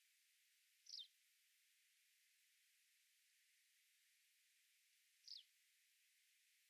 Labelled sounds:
Tawny Pipit (Anthus campestris)
- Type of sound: flight call
- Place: Dahme-Spreewald (near Heidesee), Brandenburg, Germany
- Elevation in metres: 40
- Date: 2022-08-16 06:31